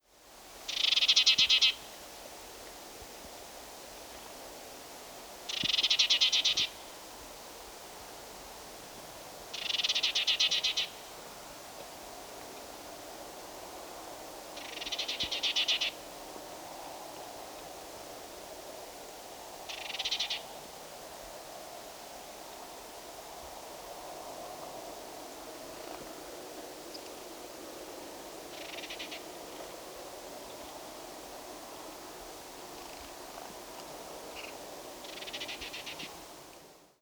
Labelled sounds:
Sombre Tit (Poecile lugubris)
- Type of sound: alarm call
- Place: Silifke, Mersin, Turkey
- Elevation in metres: 1400
- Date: 2020-12-22 14:15
- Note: High-pass filtered (750Hz, 6dB). r-05 + pro-mini